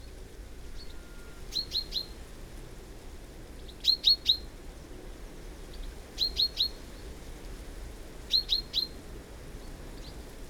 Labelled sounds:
Common Chaffinch (Fringilla coelebs)
- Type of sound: call
- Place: Ryedale District (near Helperthorpe), North Yorkshire, England, United Kingdom
- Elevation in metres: 80
- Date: 2017-07-31 08:31